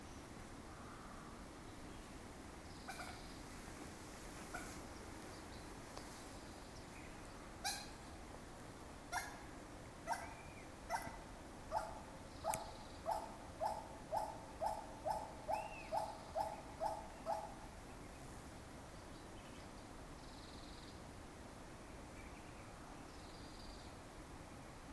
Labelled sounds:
Chestnut-throated Huet-huet (Pteroptochos castaneus)
- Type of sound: call
- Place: Reserva Nacional Altos de Lircay, Vilches, Region VII, Chile
- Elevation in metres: 1405
- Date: 2011-11-12 9:09
- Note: Sendero Aliwenmaurida (diff. birds to earlier recs from same day). After playback. Distance to mic. 12m. 'Long' call after some typical short calls